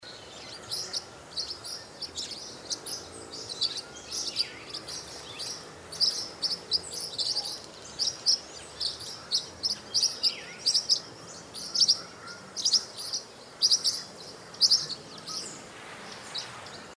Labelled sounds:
Spectacled Parrotlet (Forpus conspicillatus)
- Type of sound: call
- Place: Piscicola NY, Colombia
- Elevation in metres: 900
- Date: 2021-02-12 13:00